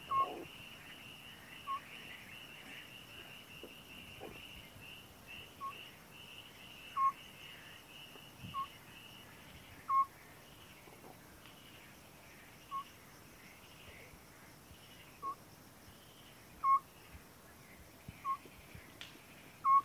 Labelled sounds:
Cyprus Scops Owl (Otus cyprius)